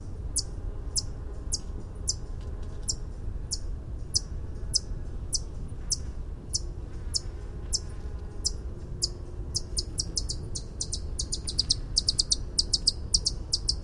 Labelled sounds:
White-eared Hummingbird (Basilinna leucotis)
- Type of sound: song
- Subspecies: leucotis
- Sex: male
- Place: Mex DF entrance Desierto de los Leones, Mexico
- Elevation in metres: 2900
- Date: 2015-11-12 08:00